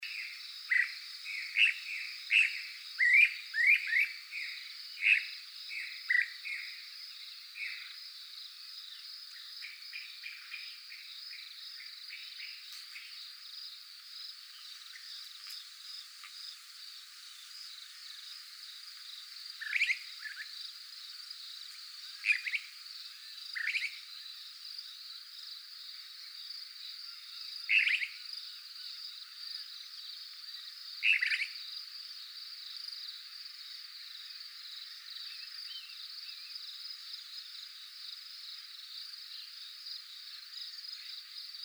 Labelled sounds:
Brown-crested Flycatcher (Myiarchus tyrannulus)
- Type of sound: call
- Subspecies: magister
- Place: Portal, Arizona, United States
- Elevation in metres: 1400
- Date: 2012-06-26 05:10
- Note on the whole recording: variety of calls including long, slow whip series at end